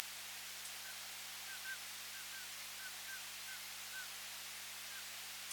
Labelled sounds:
Common Scoter (Melanitta nigra)
- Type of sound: nocturnal flight call
- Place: Belton Woods, Grantham, United Kingdom
- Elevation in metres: 130
- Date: 2021-04-07 23:00